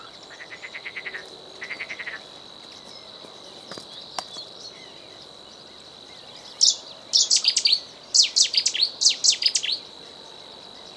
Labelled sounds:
Cetti's Warbler (Cettia cetti)
- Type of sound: song
- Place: Lexmond, Vijfheerenlanden, Zuid-Holland, Netherlands
- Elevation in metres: 1
- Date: 2020-06-01 6:10